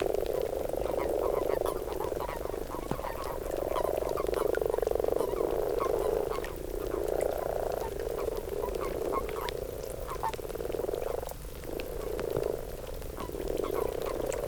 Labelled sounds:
Common Frog (Rana temporaria)
- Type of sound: advertisement call